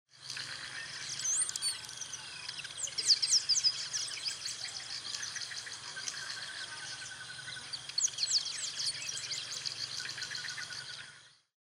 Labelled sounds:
Eastern Golden Weaver (Ploceus subaureus)
- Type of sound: call
- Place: Muheza outskirts, Tanga, Tanzania
- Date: 2019-11-03 14:30